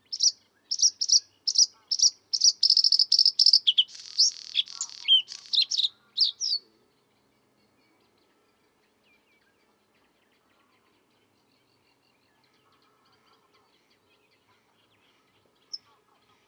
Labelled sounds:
Bluethroat (Luscinia svecica)
- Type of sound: song